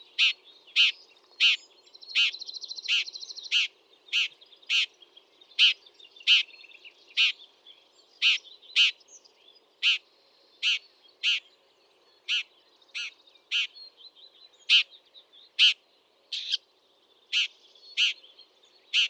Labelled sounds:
Red-backed Shrike (Lanius collurio)
- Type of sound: call
- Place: Fontainebleau, Seine-et-Marne, Île-de-France, France
- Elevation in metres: 130
- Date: 2020-05-18 06:00